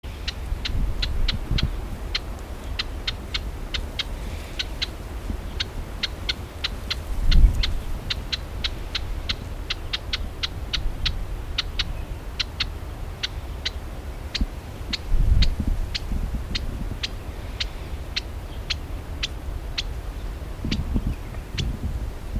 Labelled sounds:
Brown Bush Warbler (Locustella luteoventris)
- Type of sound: call
- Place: Hong Kong, China
- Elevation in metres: 400
- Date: 2021-01-17 08:30